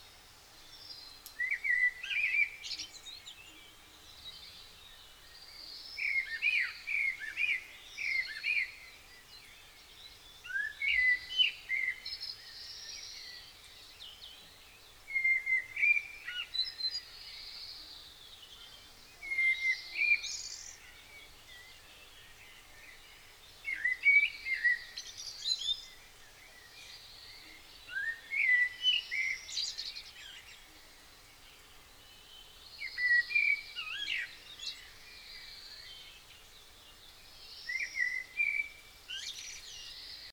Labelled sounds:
Common Blackbird (Turdus merula)